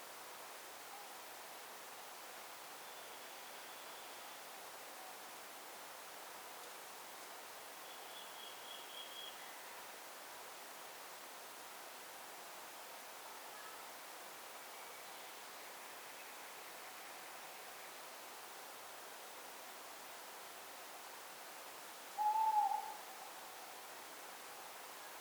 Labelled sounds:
Tawny Owl (Strix aluco)